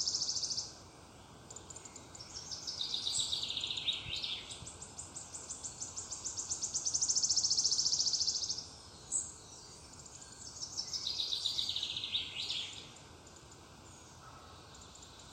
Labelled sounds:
Wood Warbler (Phylloscopus sibilatrix)
- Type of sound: song